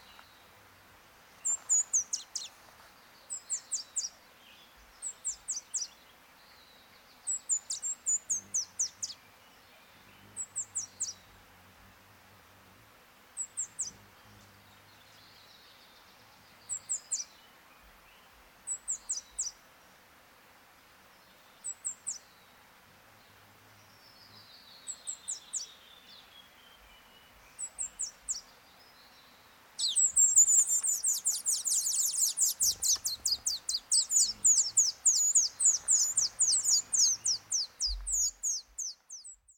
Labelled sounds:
Painted Whitestart (Myioborus pictus)
- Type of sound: begging call